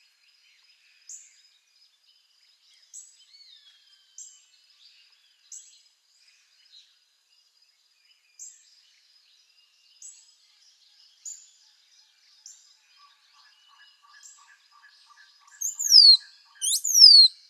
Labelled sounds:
Grey Hawk (Buteo plagiatus)
- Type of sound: call